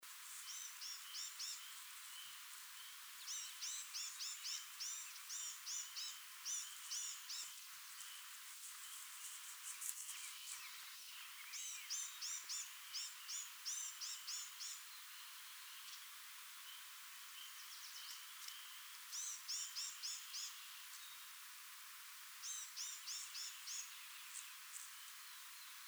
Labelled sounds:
Blue-grey Gnatcatcher (Polioptila caerulea)
- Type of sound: call
- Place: Cranberry Lake Park, Oakland County, Michigan, United States
- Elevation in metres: 300
- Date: 2016-05-03 11:00